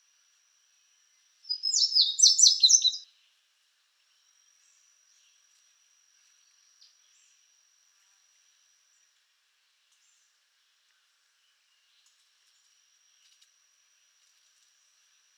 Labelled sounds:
Indigo Bunting (Passerina cyanea)
- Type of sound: song